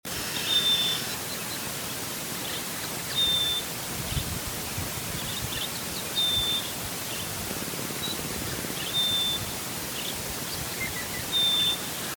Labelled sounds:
Black Honeyeater (Sugomel niger)
- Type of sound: call
- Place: Bogada Bore (Jundee Station), Western Australia, Australia
- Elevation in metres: 550
- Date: 2012-03-31 07:52